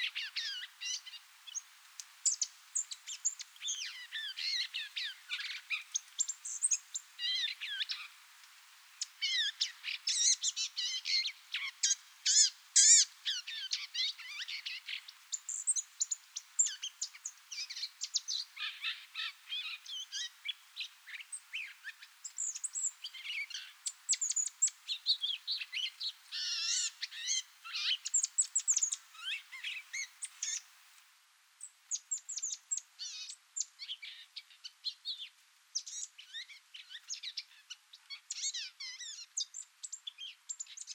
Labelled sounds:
Blue-grey Gnatcatcher (Polioptila caerulea)